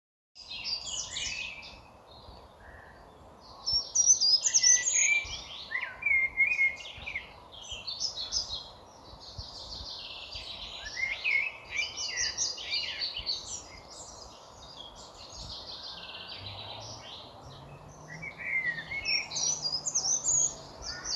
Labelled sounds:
Short-toed Treecreeper (Certhia brachydactyla)
- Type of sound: song
- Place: Arrondissement Antwerpen (near Borsbeek), Antwerpen, Vlaams Gewest, Belgium
- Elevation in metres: 10
- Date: 2022-02-24